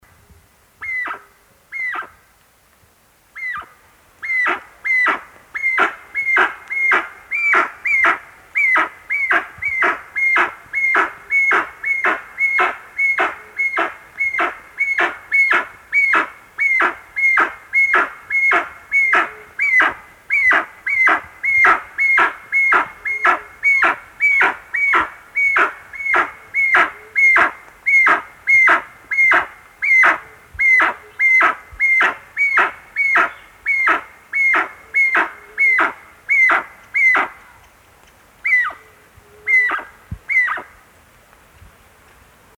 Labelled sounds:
Red-faced Guan (Penelope dabbenei)
- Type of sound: call
- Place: Chuquisaca: 7 km N Sopachuy, Bolivia
- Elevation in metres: 2500
- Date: 1995-03-25 18:00
- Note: Deciduous forest admixed with Alnus and Podocarpus. Ref.: NK CIXB 404-432